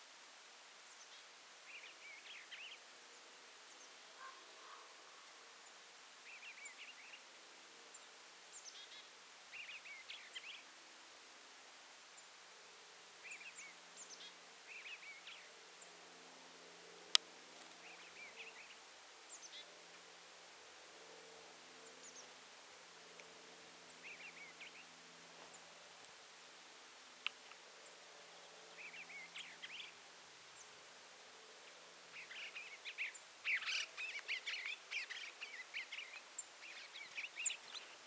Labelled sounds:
Eastern Bluebird (Sialia sialis)
- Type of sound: song
- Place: Upper Hawksbill Trailhead, Shenandoah NP, Madison County, Virginia, United States
- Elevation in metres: 1100
- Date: 2024-02-21 15:06